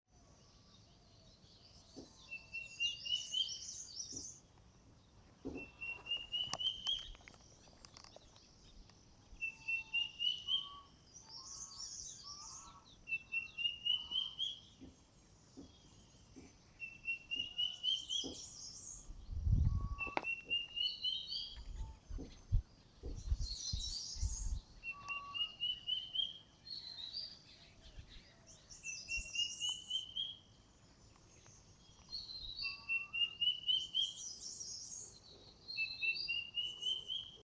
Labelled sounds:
Fork-tailed Drongo-Cuckoo (Surniculus dicruroides)
- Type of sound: call
- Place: Tashiding, West Sikkim, India
- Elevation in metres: 1400
- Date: 2016-05-07 08:00